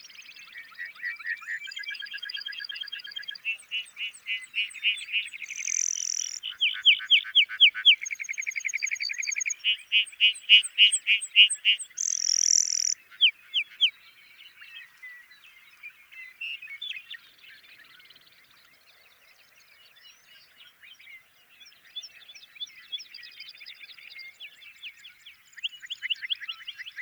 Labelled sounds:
Lark Bunting (Calamospiza melanocorys)
- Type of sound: song